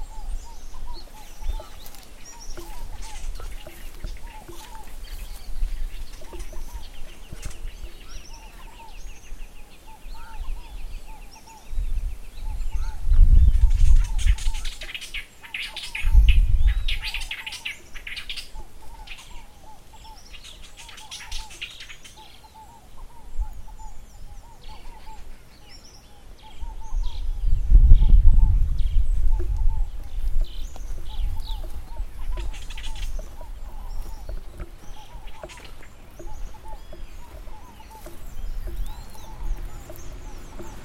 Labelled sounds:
Stripe-backed Wren (Campylorhynchus nuchalis)
- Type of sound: song